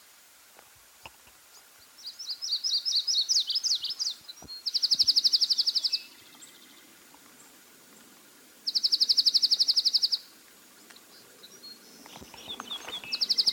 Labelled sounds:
Dark-eyed Junco (Junco hyemalis)
- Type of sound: song